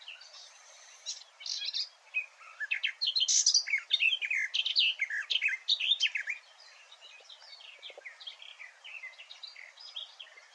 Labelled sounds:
Garden Warbler (Sylvia borin)
- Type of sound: song